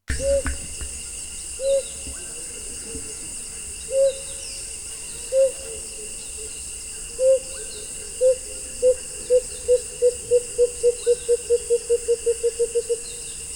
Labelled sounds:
Blue-headed Wood Dove (Turtur brehmeri)
- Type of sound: song
- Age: adult
- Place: Odumase Abrafo, Twifo, Central, Ghana
- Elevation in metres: 200
- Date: 2001-01-17 10:00
- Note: No modification. Along the canopy boardwalk in the Kakum NP